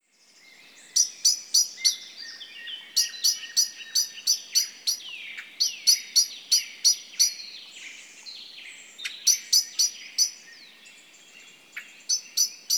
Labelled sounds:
Common Blackbird (Turdus merula)
- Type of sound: call
- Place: Sainte-Colombe-sur-Guette, Aude, Occitanie, France
- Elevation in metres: 1200
- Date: 2021-05-08 20:05
- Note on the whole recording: m10 + internal mics (right side only, I'm afraid my m10 is getting too old...)